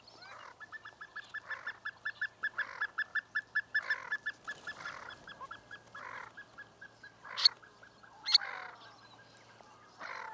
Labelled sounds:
Tufted Duck (Aythya fuligula)
- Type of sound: call
- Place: Reykhólar, Westfjords Region, Iceland
- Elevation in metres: 10
- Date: 2018-07-19 05:00